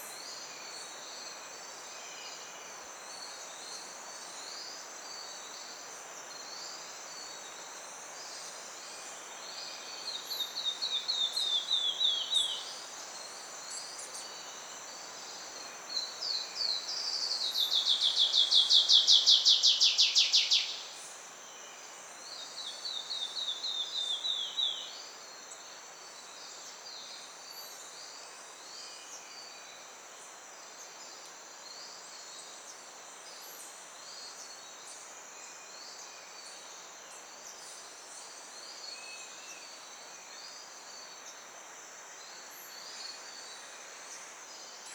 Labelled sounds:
Buff-rumped Warbler (Myiothlypis fulvicauda)
- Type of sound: song